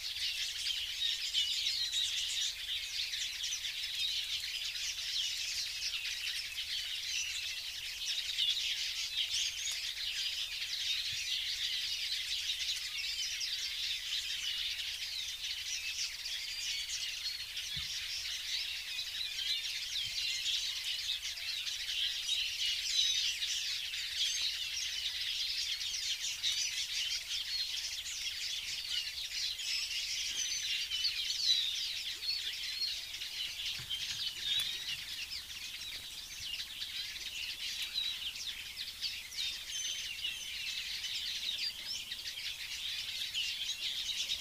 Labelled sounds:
Common Linnet (Linaria cannabina)